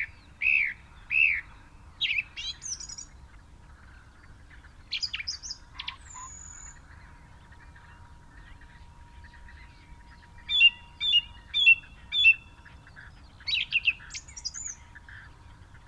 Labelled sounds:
Song Thrush (Turdus philomelos)
- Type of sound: song